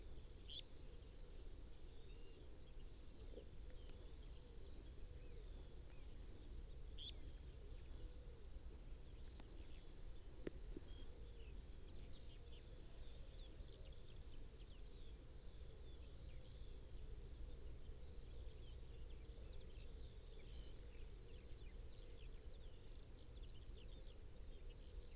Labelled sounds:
Corn Bunting (Emberiza calandra)
- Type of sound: call, song
- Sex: male
- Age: adult
- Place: Ryedale district (near West Lutton), North Yorkshire, England, United Kingdom
- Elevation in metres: 100
- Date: 2019-07-16 06:25
- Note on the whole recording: Corn bunting call ... song ... not filtered ... parabolic ... background noise